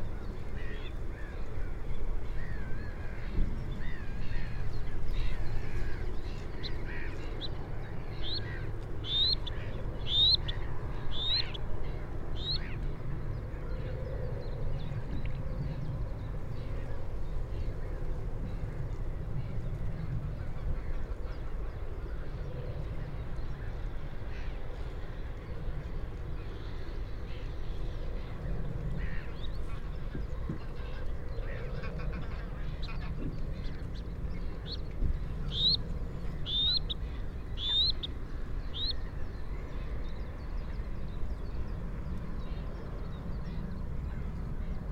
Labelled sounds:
Black-necked Grebe (Podiceps nigricollis)
- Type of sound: song